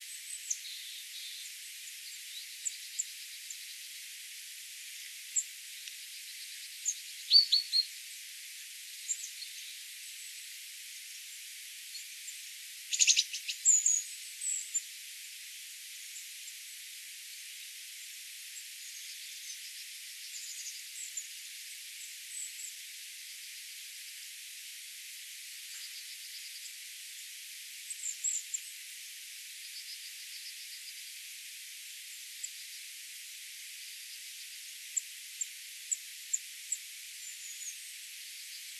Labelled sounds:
Eurasian Blue Tit (Cyanistes caeruleus)
- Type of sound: call
- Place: Siebentischwald, Augsburg, Bavarian Swabia, Bavaria, Germany
- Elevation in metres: 500
- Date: 2014-12-16 09:00
- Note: in mixed forest -- sound was trapped -- background: Cyan. caeruleus - front: Parus major